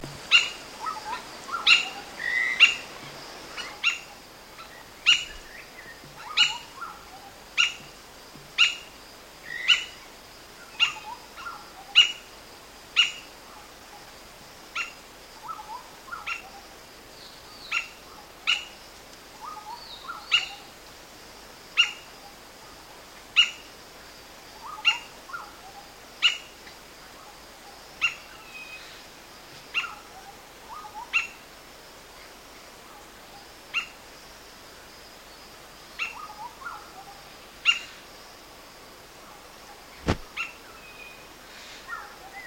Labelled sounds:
Red-collared Woodpecker (Picus rabieri)
- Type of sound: call
- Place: Ho Ke Go, Vietnam
- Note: Previously published on AVoCet as AV5444. Certainty: 100%. ID determined by: not specifically indicated; recordist normally sees birds recorded and indicates if any question; matches cuts from seen bird (25-26). GPS: for Ke Go, Threatened Birds of Asia. Recorded June 14-19, 1994